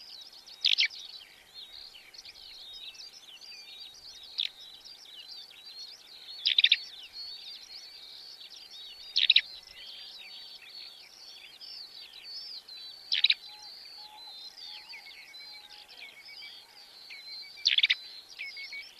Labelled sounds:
Eurasian Skylark (Alauda arvensis)